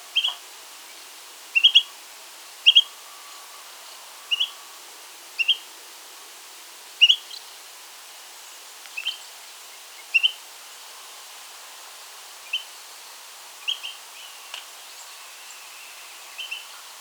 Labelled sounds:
Booted Eagle (Hieraaetus pennatus)
- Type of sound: alarm call, call, flight call
- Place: Parque Nacional de Monfragüe (near Torrejón el Rubio), Cáceres, Extremadura, Spain
- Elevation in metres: 260
- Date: 2018-07-01 07:00